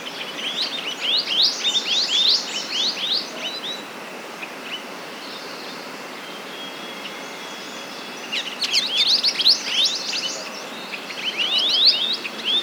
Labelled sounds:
Black Bulbul (Hypsipetes leucocephalus)
- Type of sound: call